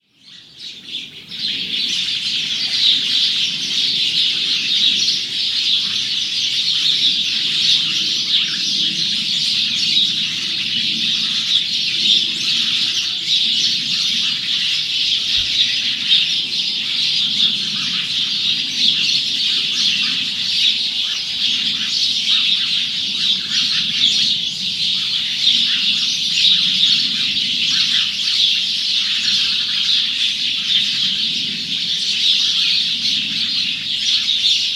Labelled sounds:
House Sparrow (Passer domesticus)
- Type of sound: call
- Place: São João (near Abrantes), Abrantes, Santarém District, Portugal
- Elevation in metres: 170
- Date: 2016-02-07 07:00